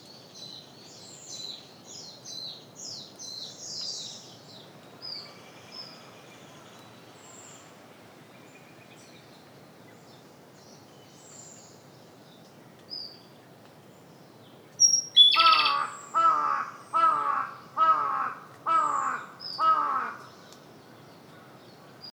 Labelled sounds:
Large-billed Crow (Corvus macrorhynchos)
- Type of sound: call